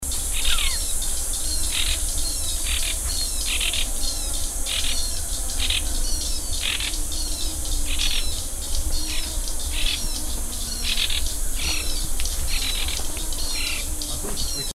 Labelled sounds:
Blue Vanga (Cyanolanius madagascarinus)
- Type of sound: call
- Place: Ankarafantsika National Park, Mahajanga Province, Madagascar
- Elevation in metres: 180
- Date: 2013-12-04 10:00